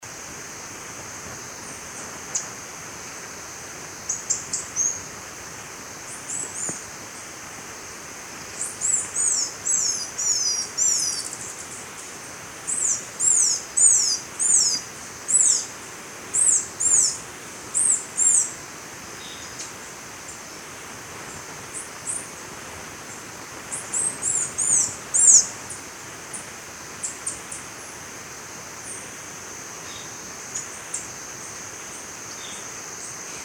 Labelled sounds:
Glistening-green Tanager (Chlorochrysa phoenicotis)
- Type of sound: call
- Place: Pichincha: Maquipucuna, Ecuador
- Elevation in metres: 1800
- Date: 1994-01-23 11:00